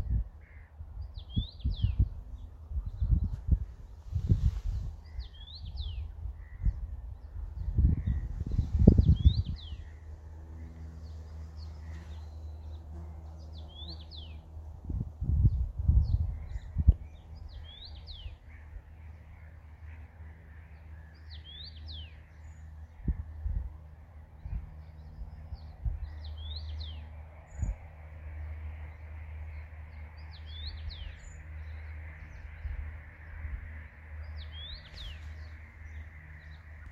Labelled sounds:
Common Rosefinch (Carpodacus erythrinus)
- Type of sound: song